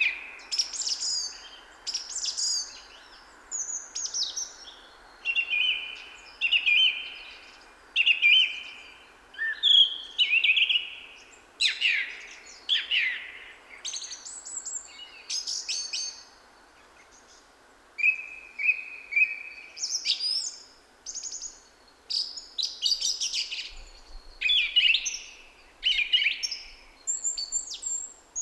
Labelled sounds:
Song Thrush (Turdus philomelos)
- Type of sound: song